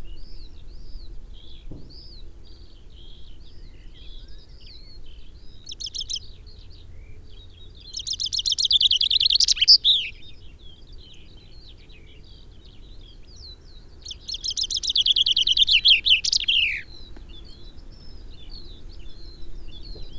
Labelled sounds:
Common Chaffinch (Fringilla coelebs)
- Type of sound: song